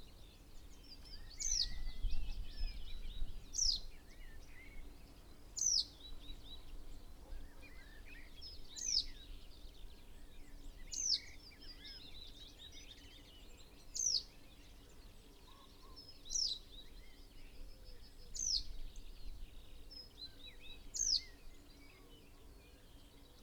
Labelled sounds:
Western Yellow Wagtail (Motacilla flava)